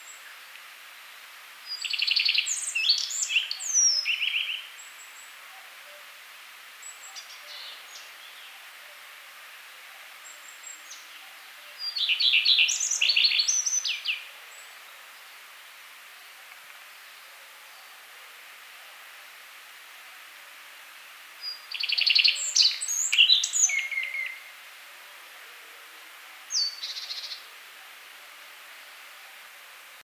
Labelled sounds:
Common Redstart (Phoenicurus phoenicurus)
- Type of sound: song